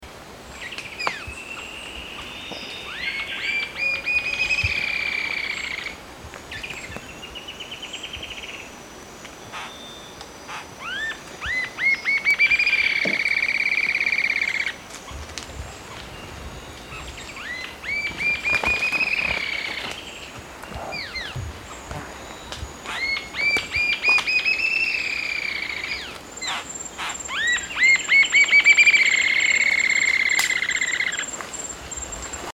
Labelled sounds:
White-chinned Jacamar (Galbula tombacea)
- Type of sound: song
- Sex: female, male
- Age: adult
- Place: Rio Javarí, AM. Reserva Natural Palmarí, Brazil
- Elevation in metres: 80
- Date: 2020-09-20 10:00